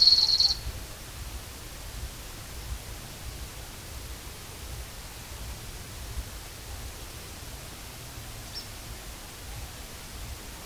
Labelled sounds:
Cirl Bunting (Emberiza cirlus)
- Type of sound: song